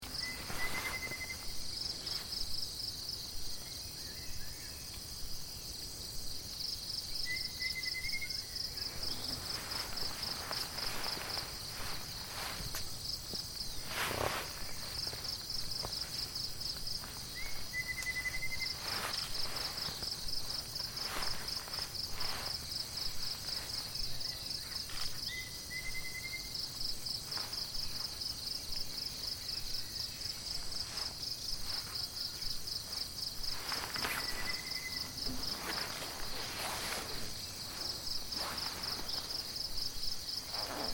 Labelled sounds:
Buff-chested Babbler (Cyanoderma ambiguum)
- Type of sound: song
- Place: Protection forest, first point count on forest edge, Laos university demostration forest, Vientiane Prefecture, Laos
- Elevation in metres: 240
- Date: 2018-11-18 06:30
- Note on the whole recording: I heard a male on forest edge in a wide band of bamboo fringering the forest. Recoridng distance was 8 meters